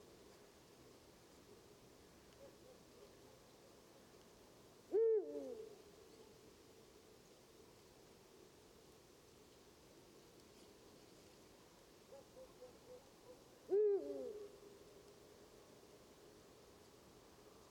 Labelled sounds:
Eurasian Eagle-Owl (Bubo bubo)
- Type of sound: song
- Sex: male
- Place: El Baix Camp (near Riudecols), Tarragona, Catalonia, Spain
- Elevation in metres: 340
- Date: 2020-01-06 01:30